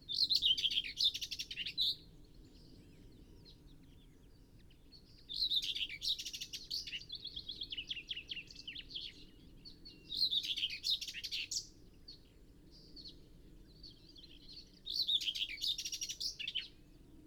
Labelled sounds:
Common Whitethroat (Curruca communis)
- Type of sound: song